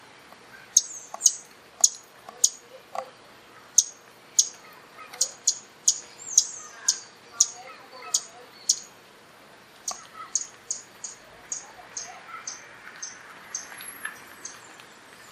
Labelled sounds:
Tropical Parula (Setophaga pitiayumi)
- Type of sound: call
- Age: adult
- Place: Florianopolis, Praia do campeche, Santa Catarina, Brazil
- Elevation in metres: 0
- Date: 2022-05-16 17:14